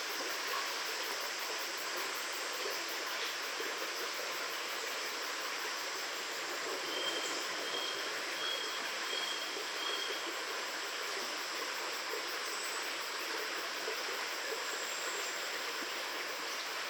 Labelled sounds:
Moluccan Goshawk (Accipiter henicogrammus)
- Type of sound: call